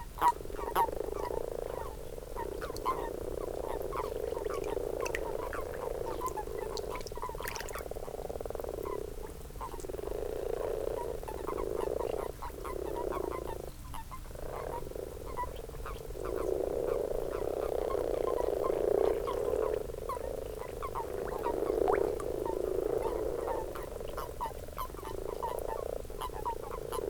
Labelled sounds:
Common Frog (Rana temporaria)
- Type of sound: advertisement call